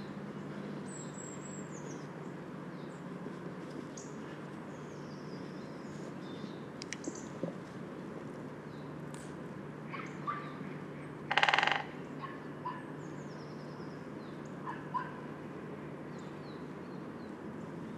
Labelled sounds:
Great Spotted Woodpecker (Dendrocopos major)
- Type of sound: drumming